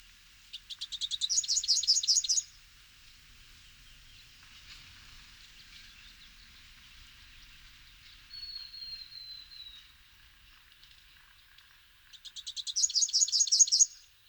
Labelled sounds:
Rufous-capped Warbler (Basileuterus rufifrons)
- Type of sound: song
- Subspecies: dugesi
- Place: San agustin Etla, Pequeña colina, Mexico
- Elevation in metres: 1700
- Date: 2020-05-22 08:30
- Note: wildtronics mono amplified. tascam DR05